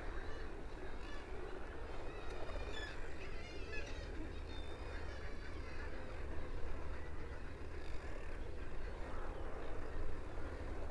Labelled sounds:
Razorbill (Alca torda)
- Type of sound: call